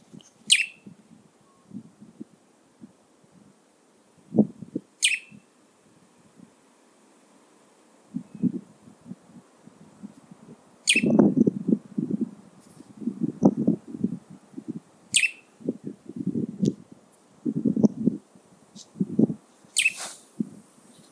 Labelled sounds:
Crescent Honeyeater (Phylidonyris pyrrhopterus)
- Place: Black Hill Conservation Park, Athelstone, South Australia, Australia
- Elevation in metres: 440
- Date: 2021-04-22 10:00